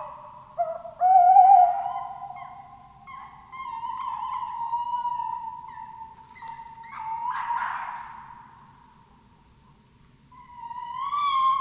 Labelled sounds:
Tawny Owl (Strix aluco)
- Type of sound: call